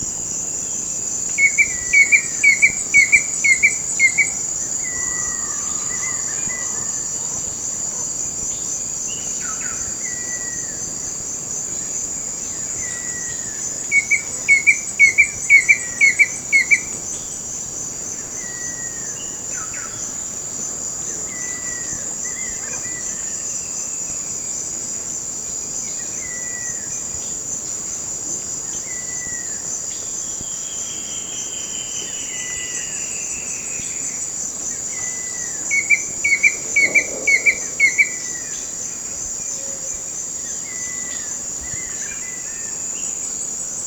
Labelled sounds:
Klages's Antwren (Myrmotherula klagesi)
- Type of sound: song
- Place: Anavilhanas Archipelago, Brazil
- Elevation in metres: 30
- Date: 2015-05-23 06:30